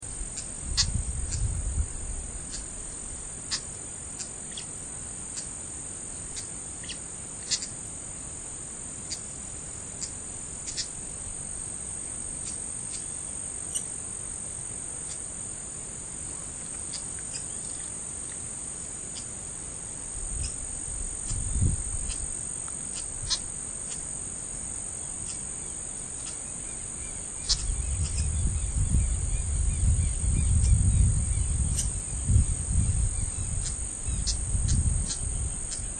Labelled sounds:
Wren-like Rushbird (Phleocryptes melanops)
- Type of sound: call
- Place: Banhado do Maçarico region, Rio Grande, Rio Grande do Sul, Brazil
- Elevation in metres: 8
- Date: 2012-05-09 11:00
- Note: Three individuals; in bullrush patch